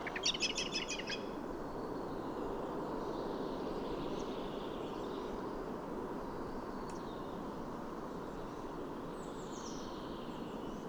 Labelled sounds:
White-backed Woodpecker (Dendrocopos leucotos)
- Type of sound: drumming